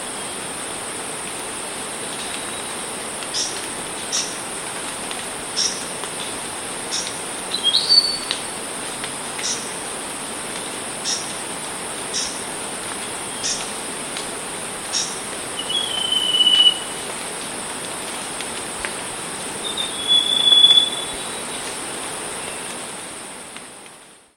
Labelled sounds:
Mountain Tailorbird (Phyllergates cucullatus)